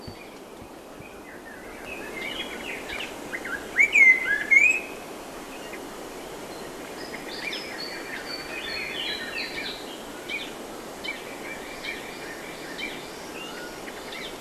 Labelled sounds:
Tanzanian Illadopsis (Illadopsis distans)
- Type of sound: song
- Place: Chome Kanza Nature Reserve_trail from Kanza village_Ndungu, Same, Kilimanjaro Region, Tanzania
- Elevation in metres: 1378
- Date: 2022-05-14 06:48
- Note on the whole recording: Same bird as XC729578